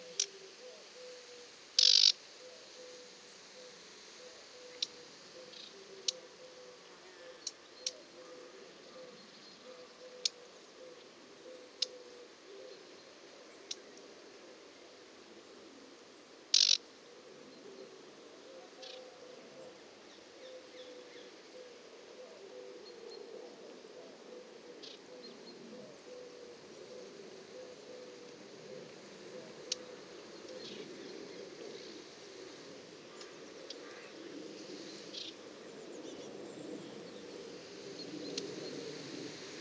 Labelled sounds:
Marsh Warbler (Acrocephalus palustris)
- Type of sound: "tek", call, doubled tek, rattle
- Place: Gif-sur-Yvette, Essonne, Île-de-France, France
- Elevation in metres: 70
- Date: 2020-08-02 06:00